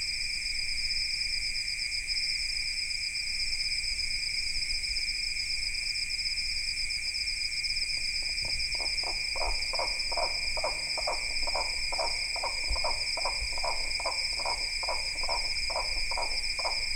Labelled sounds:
Rote Boobook (Ninox rotiensis)
- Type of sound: song